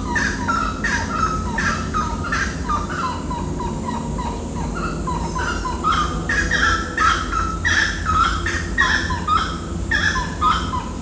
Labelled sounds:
Grey-cowled Wood Rail (Aramides cajaneus)
- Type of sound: song